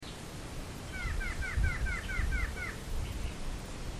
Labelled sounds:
Variable Antshrike (Thamnophilus caerulescens)
- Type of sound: song
- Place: Banhado do Maçarico, Rio Grande, Rio Grande do Sul, Brazil
- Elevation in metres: 16
- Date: 2011-10-16 12:00